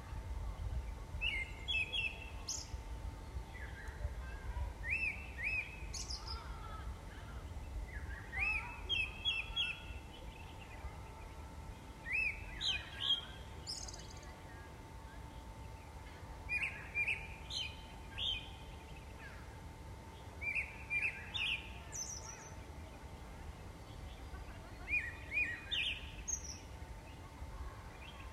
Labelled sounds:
Black-breasted Thrush (Turdus dissimilis)